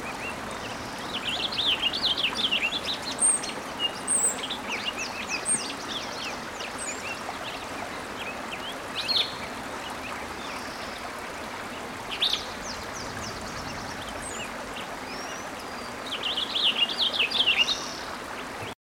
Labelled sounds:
Cassin's Finch (Haemorhous cassinii)
- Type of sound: song